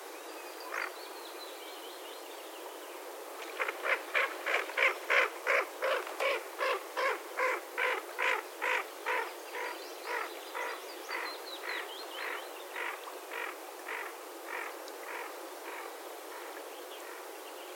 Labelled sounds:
Tufted Duck (Aythya fuligula)
- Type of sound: flight call
- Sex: female, male
- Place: Highland, Scotland, United Kingdom
- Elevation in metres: 220
- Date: 2016-05-07 07:30